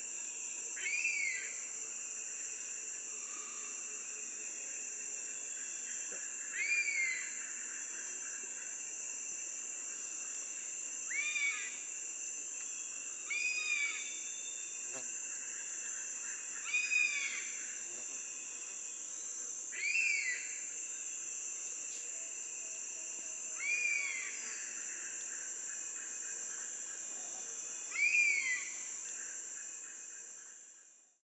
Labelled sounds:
European Honey Buzzard (Pernis apivorus)
- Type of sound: call